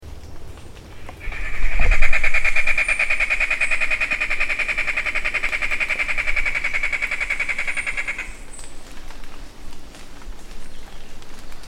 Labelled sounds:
Puerto Rican Lizard Cuckoo (Coccyzus vieilloti)
- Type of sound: call
- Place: Cambalache State Forest, Puerto Rico
- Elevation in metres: 30
- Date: 2014-03-03 08:10
- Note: Sample of the long rattle call. Habitat is tropical moist forest